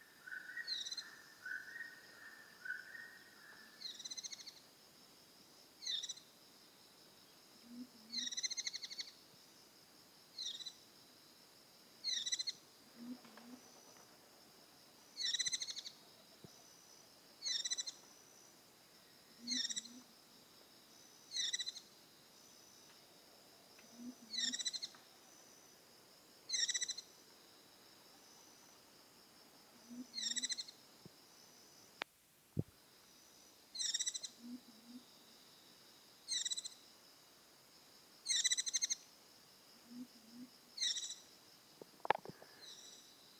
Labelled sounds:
Crested White-eye (Heleia dohertyi)
- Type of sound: call
- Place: Waigete, Kabupaten Sikka, Nusa Tenggara Timur, Indonesia
- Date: 1998-09-10